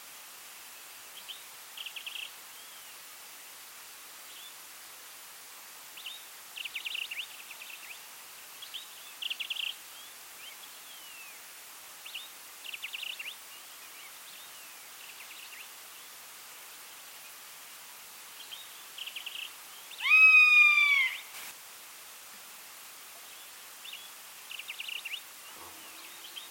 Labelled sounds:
Long-crested Eagle (Lophaetus occipitalis)
- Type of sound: call